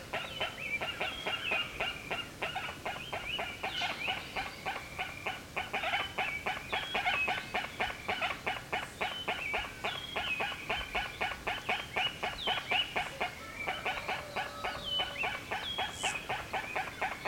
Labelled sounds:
Andean Guan (Penelope montagnii)
- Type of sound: call